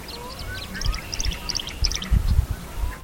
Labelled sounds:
Tree Swallow (Tachycineta bicolor)
- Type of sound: song
- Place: Saint-Louis-de-Gonzague, Beauharnois-Salaberry Regional County Municipality, Quebec, Canada
- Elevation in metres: 40
- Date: 2013-05-06 17:32
- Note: Tree Swallow perching on wire within marsh. Same individual as XC132736